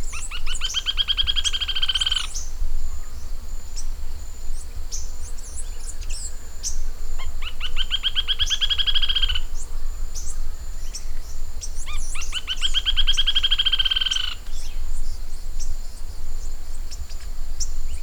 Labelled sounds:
Cinereous-breasted Spinetail (Synallaxis hypospodia)
- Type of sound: song